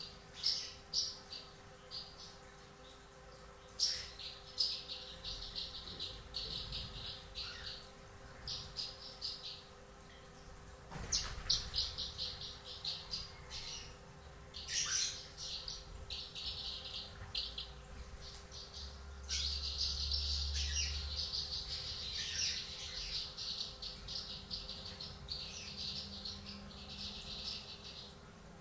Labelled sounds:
Eurasian Crag Martin (Ptyonoprogne rupestris)